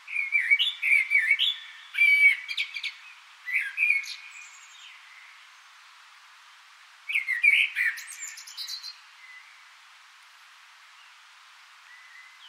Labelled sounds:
Common Blackbird (Turdus merula)
- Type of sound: song